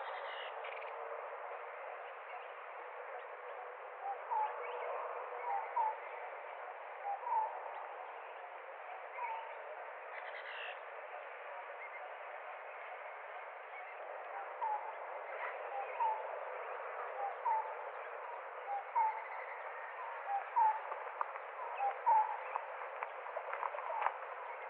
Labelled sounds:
Lineated Barbet (Psilopogon lineatus)